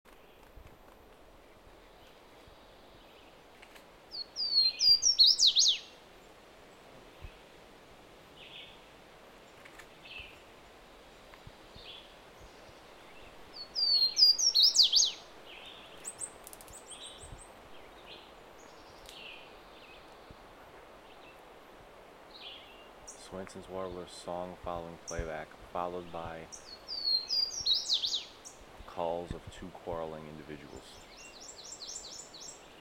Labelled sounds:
Swainson's Warbler (Limnothlypis swainsonii)
- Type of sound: song
- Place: Croatan National Forest, North Carolina, United States
- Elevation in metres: 10
- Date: 2010-05-27